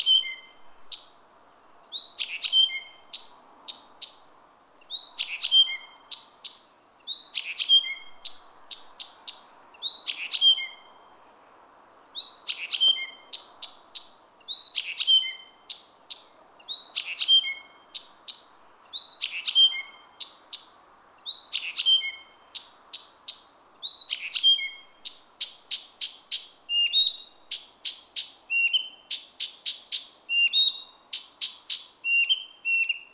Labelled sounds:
Blyth's Reed Warbler (Acrocephalus dumetorum)